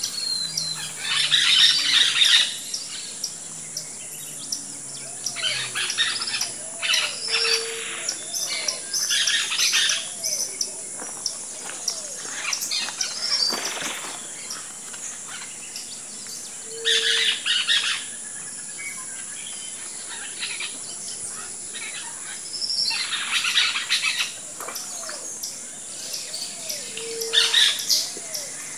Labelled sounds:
Olive-throated Parakeet (Eupsittula nana)
- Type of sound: call
- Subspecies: astec
- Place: Los Chiles, Provincia de Alajuela, Costa Rica
- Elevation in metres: 40
- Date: 2019-07-18 06:30